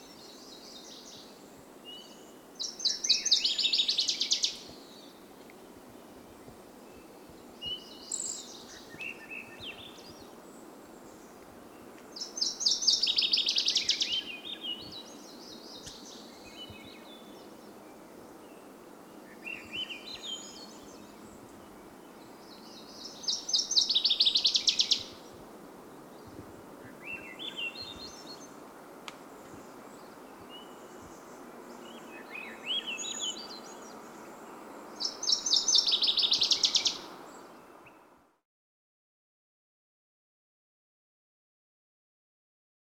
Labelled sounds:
Northern Waterthrush (Parkesia noveboracensis)
- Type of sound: song